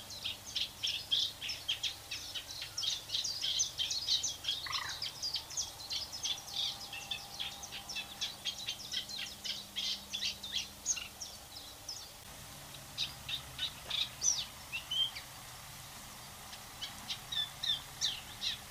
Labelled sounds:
African Reed Warbler (Acrocephalus baeticatus)
- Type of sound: song